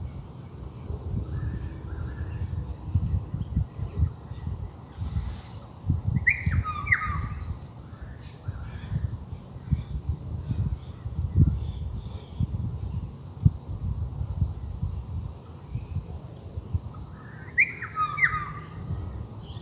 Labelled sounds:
Pied Currawong (Strepera graculina)
- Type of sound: call